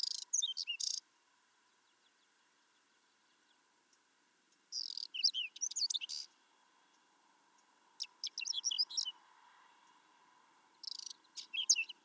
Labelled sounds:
Whinchat (Saxicola rubetra)
- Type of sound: song